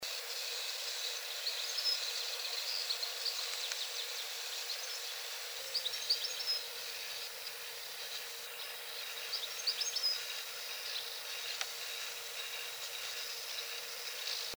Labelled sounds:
European Goldfinch (Carduelis carduelis)
- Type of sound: song
- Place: Baiersdorf, Germany
- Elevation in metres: 280
- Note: Natural song from one of pair in meadow. Recorded with inferior equipment